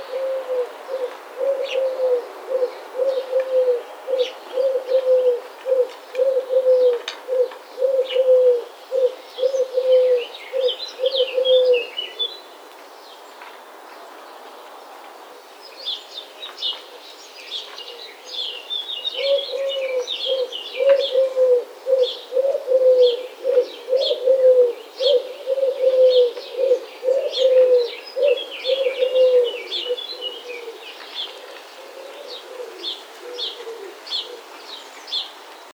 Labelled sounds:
Eurasian Collared Dove (Streptopelia decaocto)